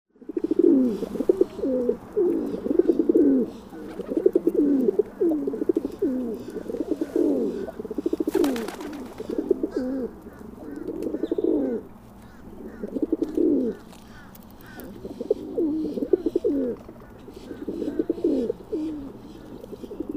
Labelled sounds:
Rock Dove (Columba livia)
- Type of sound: song, wing noise
- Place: Sand Point Park, Titusville, Brevard Co, Florida, United States
- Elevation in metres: 0
- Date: 2019-03-08 08:27
- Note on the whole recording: dozen present with several singing